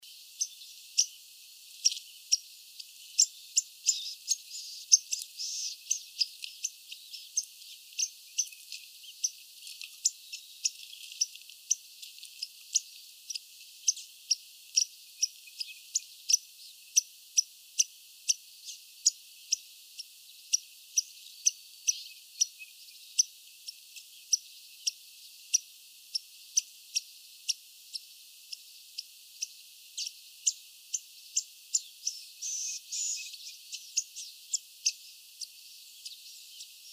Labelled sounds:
Crested Black Tyrant (Knipolegus lophotes)
- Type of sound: call
- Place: Congonhas, Minas Gerais State, Brazil
- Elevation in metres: 990
- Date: 2009-11-23 06:56
- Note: Immature immature begging for food